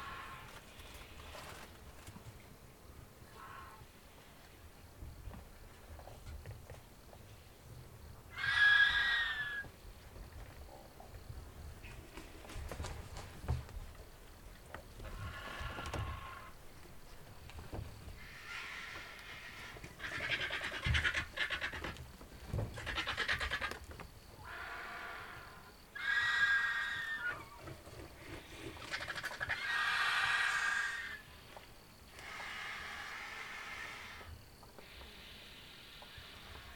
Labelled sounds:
Griffon Vulture (Gyps fulvus)
- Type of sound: call